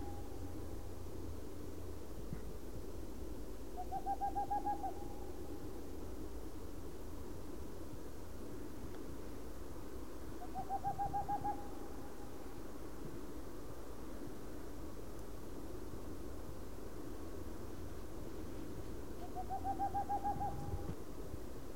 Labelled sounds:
Boreal Owl (Aegolius funereus)
- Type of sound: song